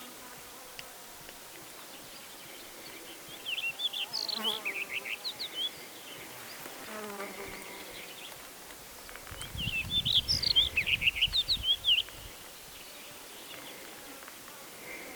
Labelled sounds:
Common Rock Thrush (Monticola saxatilis)
- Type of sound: song